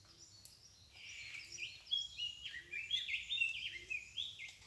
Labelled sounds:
Grey Whistler (Pachycephala simplex)
- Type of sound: song
- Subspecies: peninsulae
- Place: Black Mountain Road, Kuranda, Australia
- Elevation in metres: 340
- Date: 2019-12-29 07:28